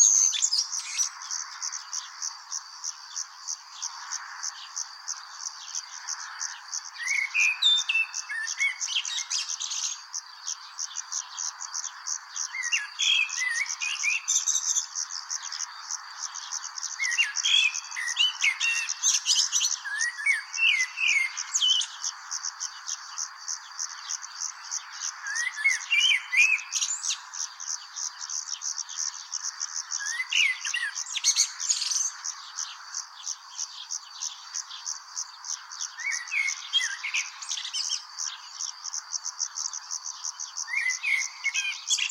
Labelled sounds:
Common Blackbird (Turdus merula)